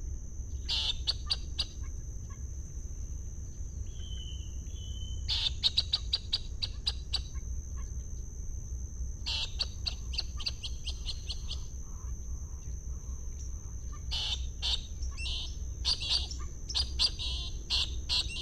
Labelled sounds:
Northern Jacana (Jacana spinosa)
- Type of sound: call